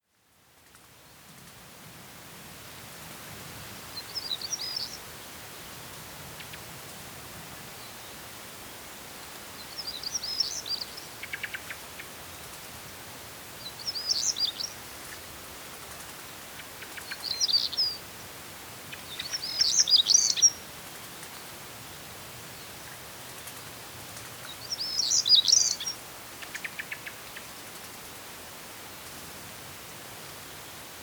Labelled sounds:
European Stonechat (Saxicola rubicola)
- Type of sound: song
- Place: Tanoeiro, Castro Marim, Faro, Portugal
- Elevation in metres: 80
- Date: 2020-02-17 18:17
- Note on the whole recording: Recorder left to record in the garden. Recorder: Zoom H1n. Windscreen: Zoom WSU-1 Editing: Audacity (High-pass filter 1250Hz/6dB, sound normalized to -3dB)